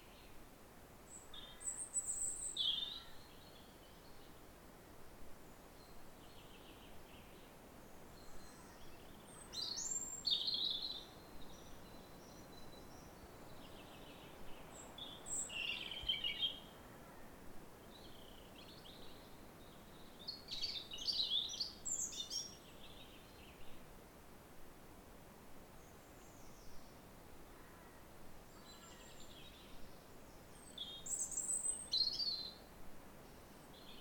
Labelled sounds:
European Robin (Erithacus rubecula)
- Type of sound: song